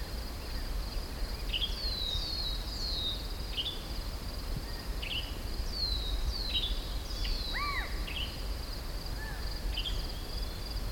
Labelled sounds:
Red-winged Blackbird (Agelaius phoeniceus)
- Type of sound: call, song
- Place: Max Lake, Okanagan Valley, British Columbia, Canada
- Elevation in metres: 500
- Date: 2017-05-29 20:00
- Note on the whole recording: I hear a whistle that I do not identify. Can you help me please?